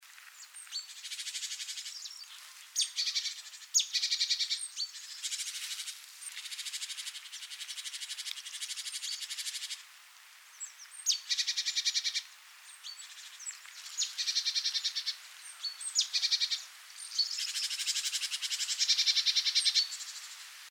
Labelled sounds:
Great Tit (Parus major)
- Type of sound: call
- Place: Stolec, Police County, West Pomeranian Voivodeship, Poland
- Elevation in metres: 10
- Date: 2023-02-02 09:00
- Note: 3-4 birds